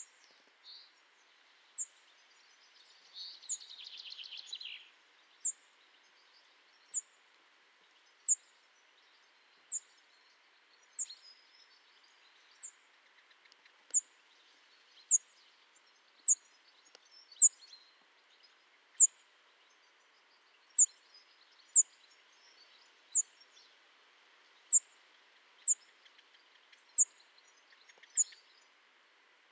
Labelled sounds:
Cirl Bunting (Emberiza cirlus)
- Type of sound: call, short call
- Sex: male
- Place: Ersa, Haute-Corse, Corsica, France
- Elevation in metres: 0
- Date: 2019-04-14 07:00